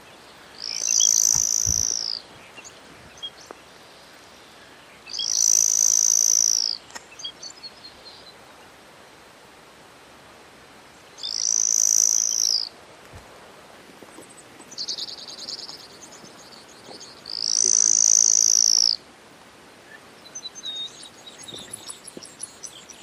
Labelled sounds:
Bay-capped Wren-Spinetail (Spartonoica maluroides)
- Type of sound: song
- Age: adult
- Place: Mostardas, Rio Grande do Sul, Brazil
- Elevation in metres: 10
- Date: 2021-11-09 15:02